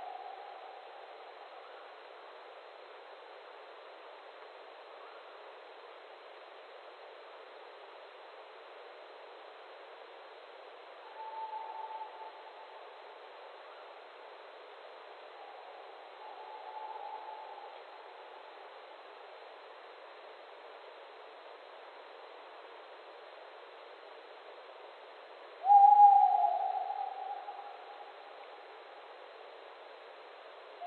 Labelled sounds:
Tawny Owl (Strix aluco)
- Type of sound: song